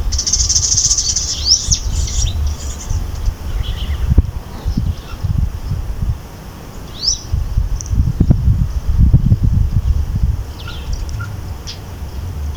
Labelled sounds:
Pygmy Sunbird (Hedydipna platura)